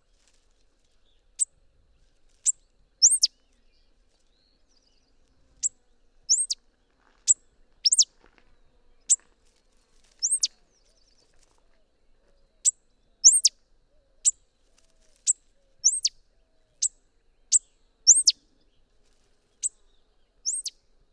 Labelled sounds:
Bridled Sparrow (Peucaea mystacalis)
- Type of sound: call